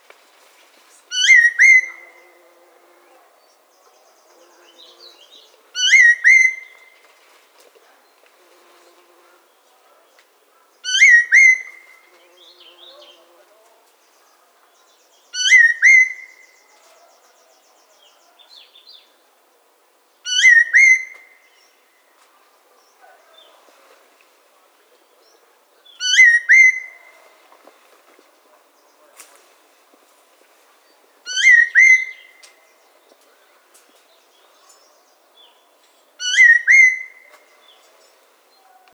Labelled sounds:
Spotted Laughingthrush (Ianthocincla ocellata)
- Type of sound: song